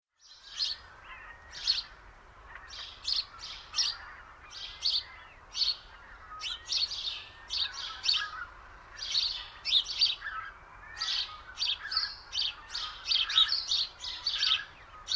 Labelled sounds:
House Sparrow (Passer domesticus)